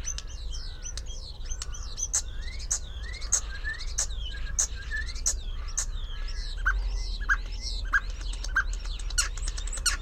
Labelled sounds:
Common Starling (Sturnus vulgaris)
- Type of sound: song